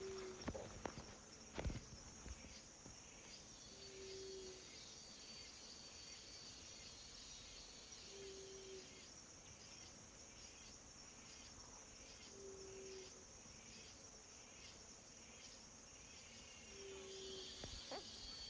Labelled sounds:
Grey-fronted Dove (Leptotila rufaxilla)
- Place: Martín García Island, La Plata, Buenos Aires Province, Argentina
- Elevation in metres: 10
- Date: 2024-03-24 11:34